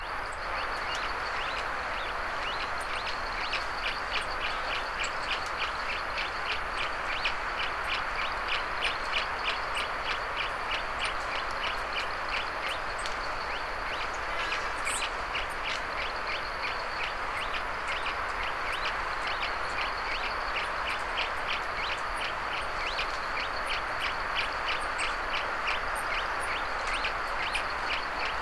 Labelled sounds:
Sickle-winged Guan (Chamaepetes goudotii)
- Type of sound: call
- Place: Coroico road, La Paz, Bolivia
- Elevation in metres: 1500
- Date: 1994-12-28 09:00
- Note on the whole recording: ID certainty 100%. (Archiv. tape 25 side A track 10 seq. A)